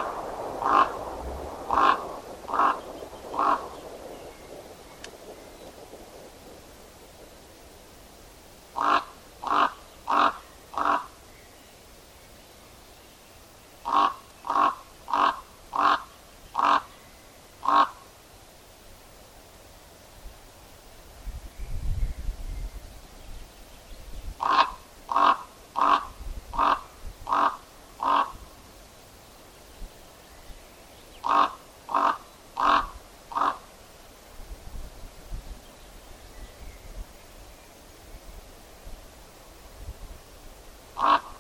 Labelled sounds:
Northern Raven (Corvus corax)
- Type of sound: call